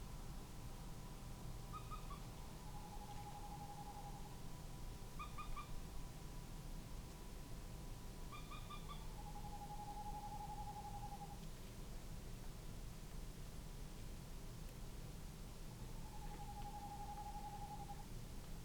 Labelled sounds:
Common Moorhen (Gallinula chloropus)
- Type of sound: call
- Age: adult
- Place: Ryedale District (near Helperthorpe), North Yorkshire, England, United Kingdom
- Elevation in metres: 70
- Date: 2020-04-29 02:52
- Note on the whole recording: Moorhen ... coot ..? no idea ..? ... xlr mics in a SASS on tripod to Zoom H5 ... not filtered ... background noise ... taken from extended recording